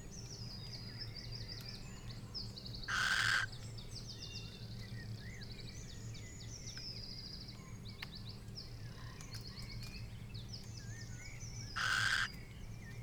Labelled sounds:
Little Owl (Athene noctua)
- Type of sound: call